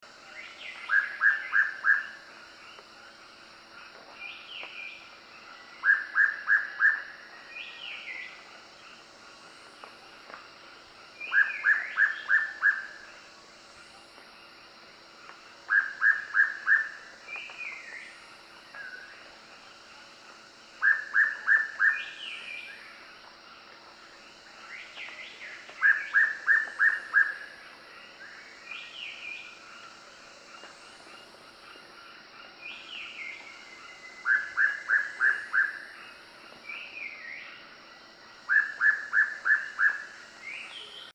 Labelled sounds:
Azure-breasted Pitta (Pitta steerii)
- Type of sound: song
- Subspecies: steerii
- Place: Mindanao: Bislig; PICOP, Philippines
- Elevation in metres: 100
- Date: 2010-04-20